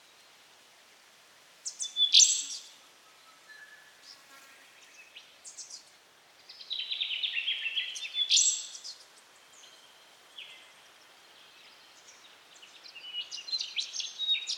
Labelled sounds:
Rufous Songlark (Cincloramphus mathewsi)
- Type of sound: song
- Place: Backyamma State Forest, Daroobalgie, New South Wales, Australia
- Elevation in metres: 260
- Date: 2013-09-19 08:30
- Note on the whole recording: full song